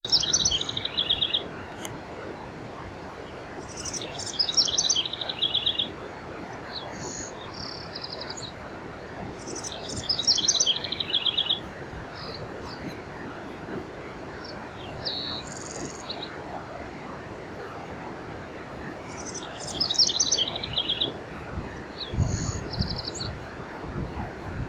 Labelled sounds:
House Wren (Troglodytes aedon)
- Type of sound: song
- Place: Lander, Fremont County, Wyoming, United States
- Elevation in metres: 1900
- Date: 2014-07-04 06:30
- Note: Removed background noise of the river